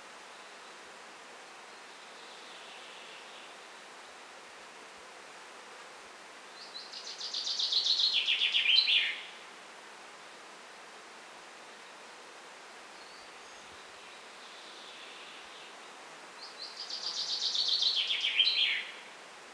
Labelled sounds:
Common Chaffinch (Fringilla coelebs)
- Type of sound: song